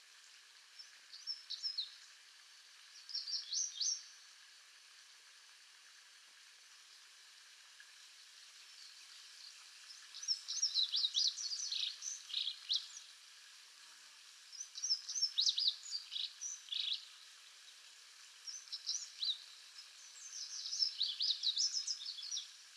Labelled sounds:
Lazuli Bunting (Passerina amoena)
- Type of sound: song